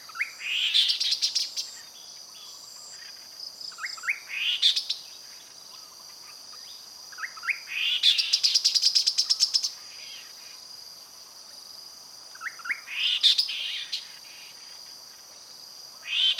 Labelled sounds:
Chestnut-capped Babbler (Timalia pileata)
- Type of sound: call